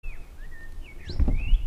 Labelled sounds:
Common Chiffchaff (Phylloscopus collybita)
- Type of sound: call
- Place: lora del río, sevilla, andalucía, Spain
- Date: 2014-03-15
- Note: Only a call of a bird on a olive tree. Mediterranean mixed forest with Pinus Pinea, Olea Europaea and Quercus Spp, with much bush of Mirtus Comunis, Cistus Spp and another species. Una sola llamada de un individuo que se posa un momento en un olivo. Bosque mediterráneo de pinos, olivos y encinas con abundante matorral de mirto, jara y otras especies